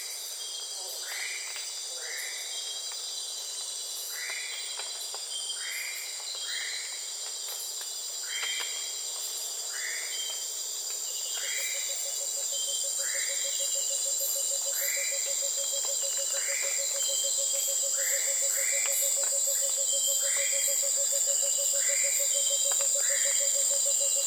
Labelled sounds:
Tawny-bellied Screech Owl (Megascops watsonii)
- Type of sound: song